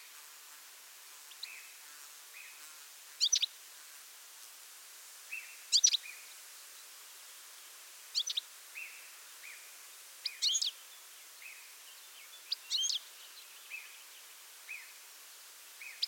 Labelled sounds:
European Goldfinch (Carduelis carduelis)
- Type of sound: song